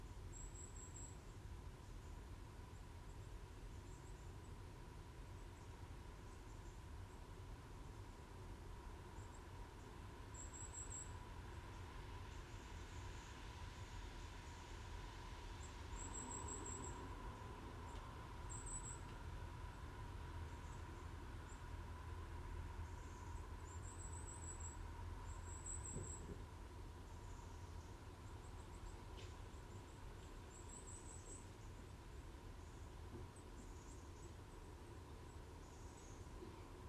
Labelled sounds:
Goldcrest (Regulus regulus)
- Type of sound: call
- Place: Edsgatan, Karlstad, Värmlands län, Sweden
- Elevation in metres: 60
- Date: 2020-10-05 06:00